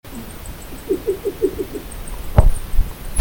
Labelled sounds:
Spectacled Owl (Pulsatrix perspicillata)
- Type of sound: song
- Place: Savegre Valley, Costa Rica
- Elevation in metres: 2500
- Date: 2022-04-07 20:30